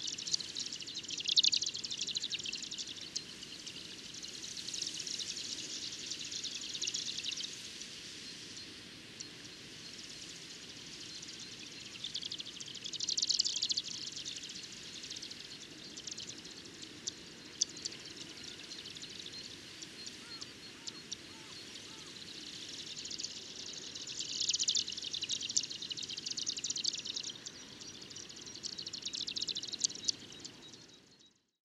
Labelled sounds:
Marsh Grassbird (Helopsaltes pryeri)
- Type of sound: song